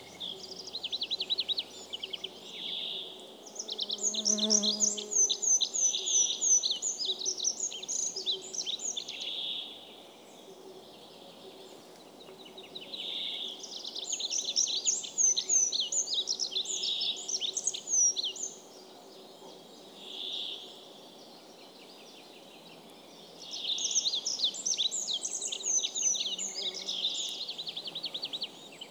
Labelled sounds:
Olive-backed Pipit (Anthus hodgsoni)
- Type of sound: song
- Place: Mirnoye, Turukhansky District, Krasnoyarsk Krai, Russian Federation
- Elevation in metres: 20
- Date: 2017-06-10 07:00